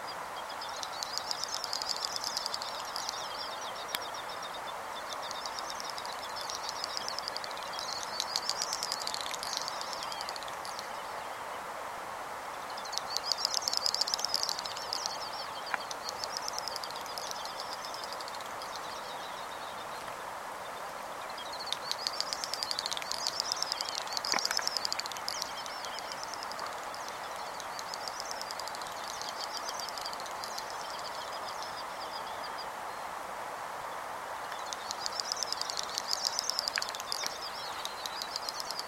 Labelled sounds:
Great Snipe (Gallinago media)
- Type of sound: song